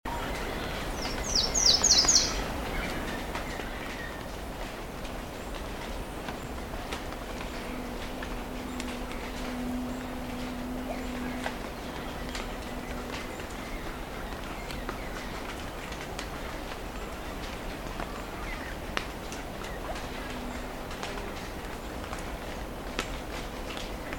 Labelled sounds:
Slate-throated Whitestart (Myioborus miniatus)
- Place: PNN Cueva de los Guácharos, Colombia
- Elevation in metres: 1810
- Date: 2001-01-11